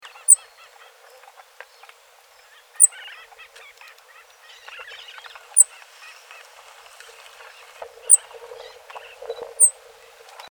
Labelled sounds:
Black-masked Finch (Coryphaspiza melanotis)
- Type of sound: call
- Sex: male
- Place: Serra da Canastra, Minas Gerais, Brazil
- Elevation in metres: 1500
- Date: 2015-12-20 09:00